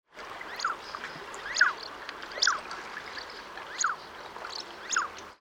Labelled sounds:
Common Shelduck (Tadorna tadorna)
- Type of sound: song
- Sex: male
- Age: adult
- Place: Półwysep Helski, Poland
- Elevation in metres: 0
- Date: 2020-06-11 18:00